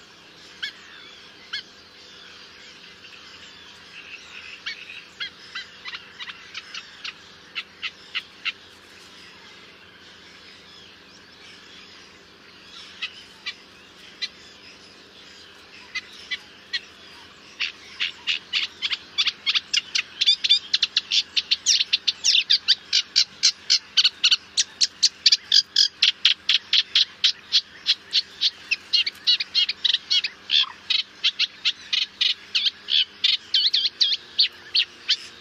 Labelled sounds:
African Reed Warbler (Acrocephalus baeticatus)
- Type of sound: song